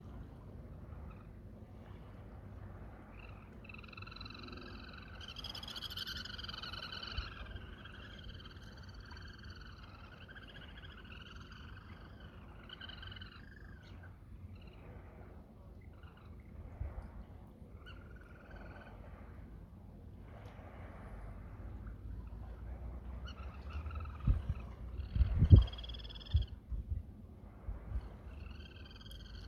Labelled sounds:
Black Turnstone (Arenaria melanocephala)
- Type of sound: call
- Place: Tofino, Alberni-Clayoquot, British Columbia, Canada
- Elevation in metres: 0
- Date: 2022-09-24 14:00